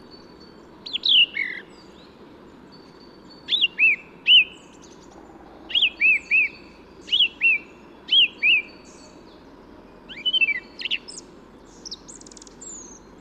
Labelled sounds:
Song Thrush (Turdus philomelos)
- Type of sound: song